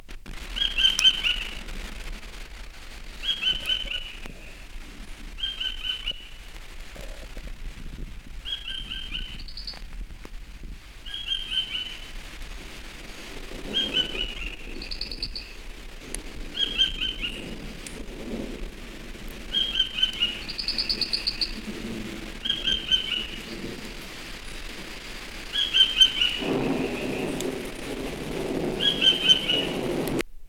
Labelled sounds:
Buff-throated Foliage-gleaner (Automolus ochrolaemus)
- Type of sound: song
- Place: Upper escalera, Bolivar, Venezuela
- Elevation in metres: 1000
- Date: 1994-10-20 10:00
- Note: ID certainty 100%. (Archiv. tape 13 side A track 26 seq. A)